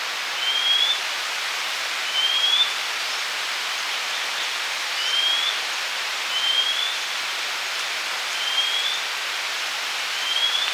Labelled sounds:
White-tailed Flycatcher (Cyornis concretus)
- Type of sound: call
- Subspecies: everetti
- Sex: female, male
- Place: Poring Hot Springs, Sabah, Malaysia
- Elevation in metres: 500
- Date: 1982-11-22 08:30
- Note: A pair in understorey of forest above the hotsprings. Rushing stream in background